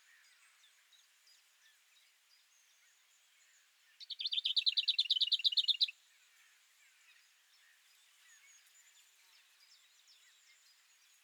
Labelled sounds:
Lesser Whitethroat (Curruca curruca)
- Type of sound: song